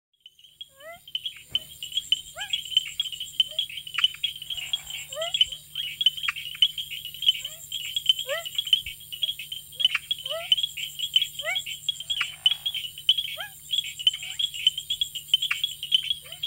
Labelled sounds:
Galam white-lipped frog (Hylarana galamensis)